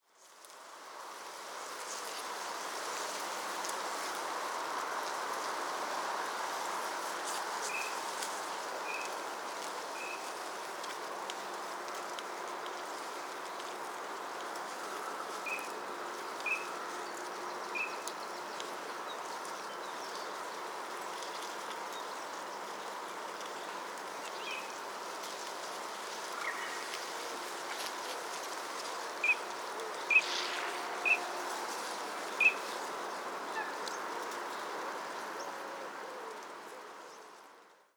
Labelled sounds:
Eurasian Teal (Anas crecca)
- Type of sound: song
- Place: Lektorsstigen (near Stockholm), Stockholm Municipality, Stockholms län, Sweden
- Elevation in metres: 20
- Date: 2023-04-30 06:30